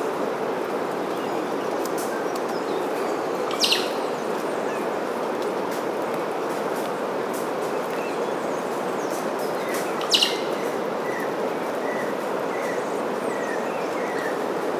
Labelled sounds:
Russet-backed Oropendola (Psarocolius angustifrons)
- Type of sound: call